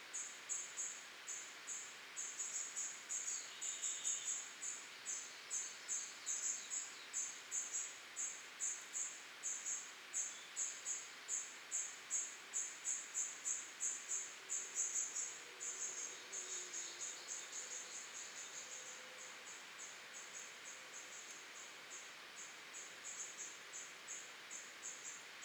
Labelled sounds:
Hawfinch (Coccothraustes coccothraustes)
- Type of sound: call